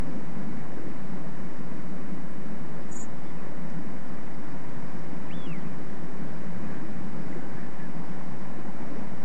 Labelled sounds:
Common Blackbird (Turdus merula)
- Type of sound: nocturnal flight call
- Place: Ballyvoge, Cork, County Cork, Ireland
- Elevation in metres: 50
- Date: 2021-11-02 02:00